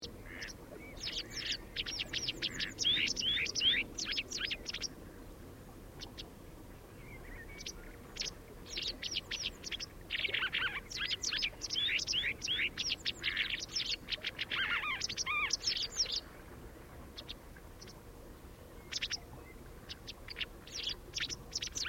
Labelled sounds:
White Wagtail (Motacilla alba)
- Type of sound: song
- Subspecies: alba
- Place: Cernikovice, Eastern Bohemia, Czech Republic
- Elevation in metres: 300
- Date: 2009-03-30 16:00
- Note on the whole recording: Unusually varied song from floodgate of the pond